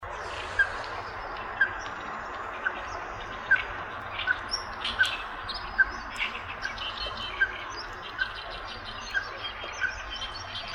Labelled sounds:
Ruddy-breasted Crake (Zapornia fusca)
- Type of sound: call, song
- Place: Yifen Bridge Exit (near Taiyuan Shi), Shanxi Sheng, China
- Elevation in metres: 800
- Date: 2021-07-13 07:00